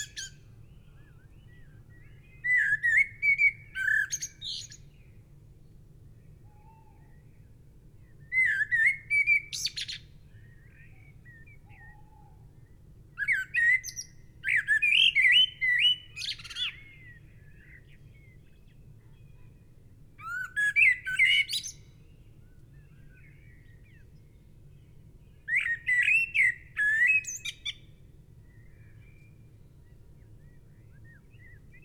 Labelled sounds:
Common Blackbird (Turdus merula)
- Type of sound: song